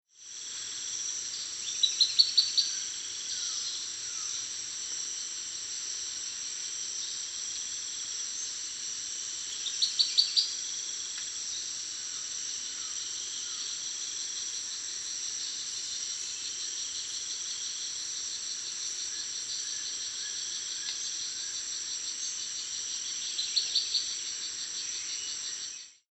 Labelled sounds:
Wedge-billed Woodcreeper (Glyphorynchus spirurus)